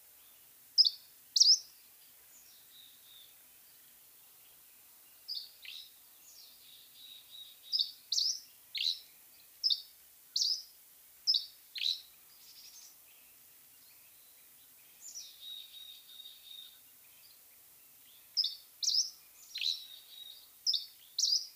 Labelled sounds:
American Dusky Flycatcher (Empidonax oberholseri)
- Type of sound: song